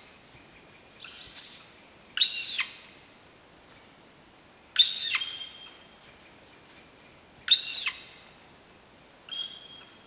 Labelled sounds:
Black Woodpecker (Dryocopus martius)